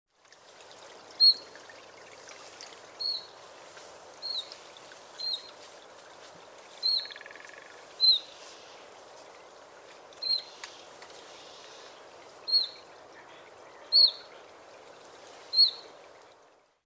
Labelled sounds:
Common Chiffchaff (Phylloscopus collybita)
- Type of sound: call
- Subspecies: tristis
- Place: Treviso, Veneto, Italy
- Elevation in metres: 10
- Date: 2012-01-22 11:00